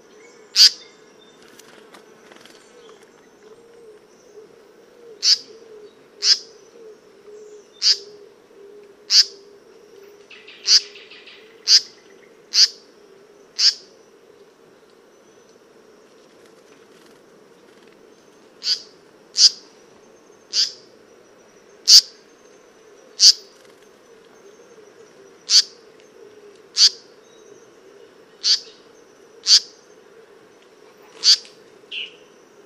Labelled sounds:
Melanesian Flycatcher (Myiagra caledonica)
- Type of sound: call